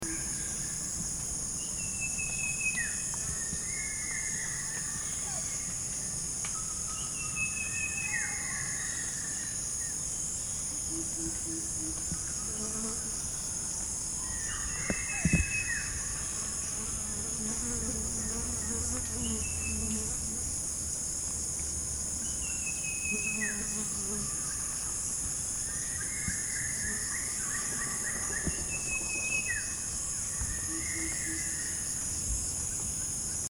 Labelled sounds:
Common Iora (Aegithina tiphia)
- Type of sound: call
- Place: Kinabatangan District (near Kinabatangan), Bahagian Sandakan, Sabah, Malaysia
- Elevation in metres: 20
- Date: 2022-05-25 07:30